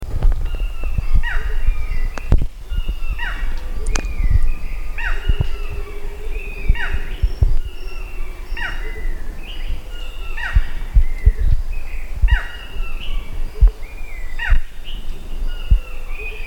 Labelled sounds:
Barred Forest Falcon (Micrastur ruficollis)
- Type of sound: song
- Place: Pantiacolla Lodge, Manu, Madre de Dios, Peru
- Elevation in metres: 350
- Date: 2003-09-12 5:30